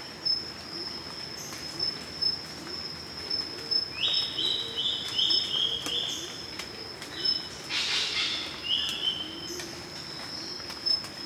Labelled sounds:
Spangled Drongo (Dicrurus bracteatus)
- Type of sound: call